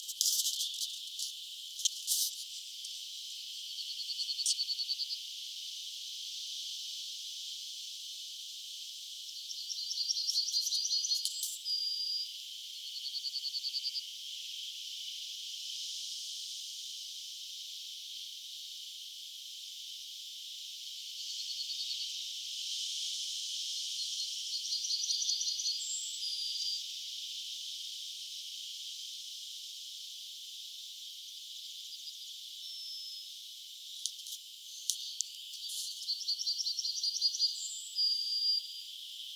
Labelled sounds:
Yellowhammer (Emberiza citrinella)
- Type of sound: song
- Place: Le Cloître-Saint-Thégonnec, Finistere, Brittany, France
- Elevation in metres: 190
- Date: 2012-07-19 14:00